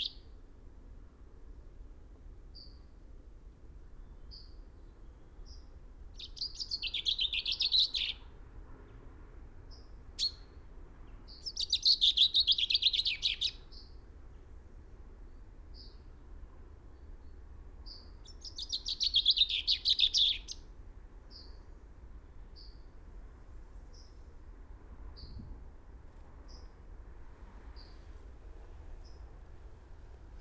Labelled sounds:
Common Chaffinch (Fringilla coelebs)